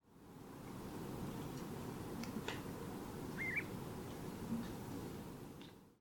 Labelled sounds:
Common Ringed Plover (Charadrius hiaticula)
- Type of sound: nocturnal flight call
- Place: Merelbeke, Oost-Vlaanderen, Vlaanderen, Belgium
- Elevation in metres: 20
- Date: 2020-10-09 02:00
- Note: Just one call, recorded high in sky overhead using a fixed parabola with omnidirectional microphone (Sennheiser SE62). Noise reduction (6dB, sensitivity 3,0) was applied once. A cardioic microphone (Sennheiser SE 64) was recording simultaneously and set up next to the parabola, pointing directly skywards but it only picked up a very faint copy of this call. Common ringed plover is the best I could come up with. Please confirm or correct me. Tnx